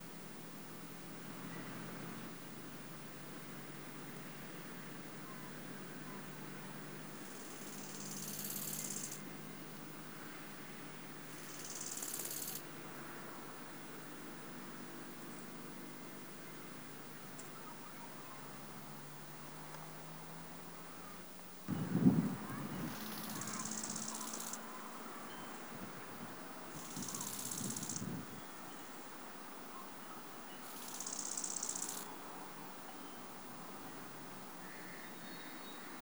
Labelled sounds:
Chorthippus biguttulus
- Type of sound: calling song
- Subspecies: biguttulus
- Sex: male
- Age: adult
- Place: Südtirol, Grödnertal, Plan bei Wolkenstein, Italy
- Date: 1992-08-21
- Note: Filename: 0545.wav; light: sunshine; tape: Sony UX-S90; tape no.: SO1/92:560-608; filter: microphone filter below 100 Hz